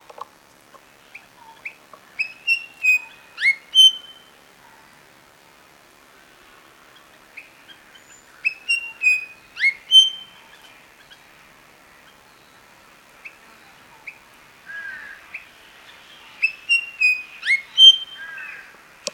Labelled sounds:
White-browed Fantail (Rhipidura aureola)
- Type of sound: song
- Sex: male
- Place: Sabsadao Station, Thablan National Park, Thailand
- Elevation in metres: 300
- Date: 2022-03-08 14:00